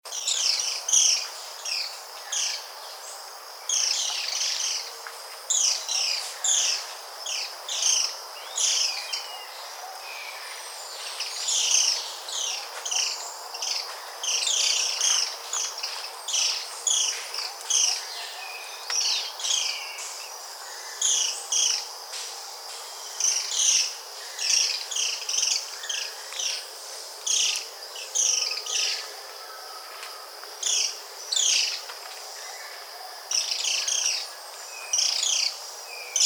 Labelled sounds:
Orange-collared Manakin (Manacus aurantiacus)
- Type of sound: call
- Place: Carara NP, Puntarenas Prov., Costa Rica
- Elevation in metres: 100
- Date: 2001-03-28 06:25
- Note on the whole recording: Calls from 5-6 males around lek within about 2 m of ground